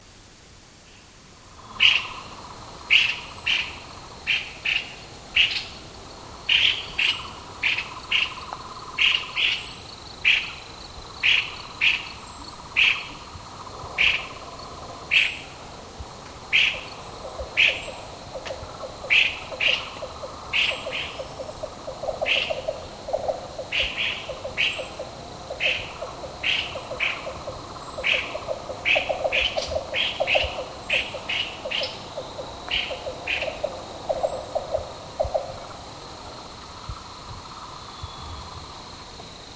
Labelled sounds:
White-bibbed Babbler (Stachyris thoracica)
- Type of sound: call
- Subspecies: orientalis
- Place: Licin, Banyuwangi, Jawa Timur, Indonesia
- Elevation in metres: 900
- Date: 1990-06-25 07:45